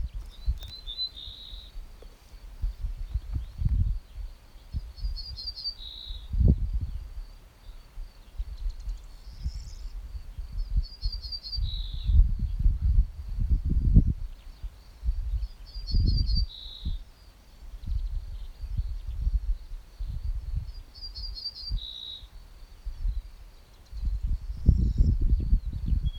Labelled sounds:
Ortolan Bunting (Emberiza hortulana)
- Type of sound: song
- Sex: male
- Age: adult
- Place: Chemin de Rigue rouge, près D28 NW Montcuq, France
- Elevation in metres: 260
- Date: 2023-05-17 16:30
- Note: Perched on a walnut tree, but cannot be seen. Another male, easy to see, perched on an electric wire at about 75 m distance